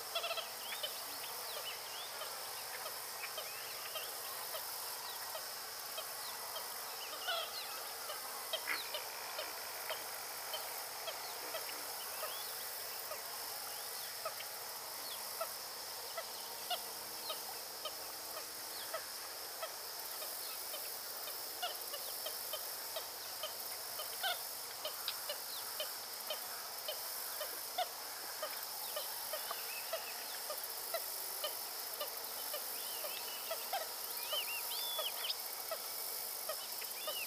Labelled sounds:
Purple Gallinule (Porphyrio martinica)
- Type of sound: call